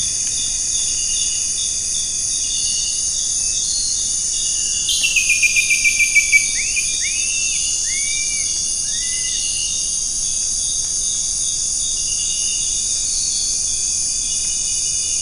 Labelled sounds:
Elegant Woodcreeper (Xiphorhynchus elegans)
- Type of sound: song
- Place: Tupana, Brazil
- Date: 2009-04-14